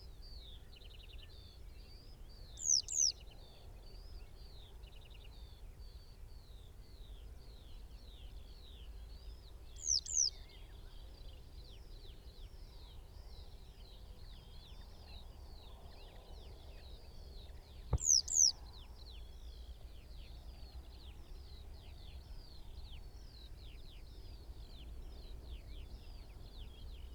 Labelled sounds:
Western Yellow Wagtail (Motacilla flava)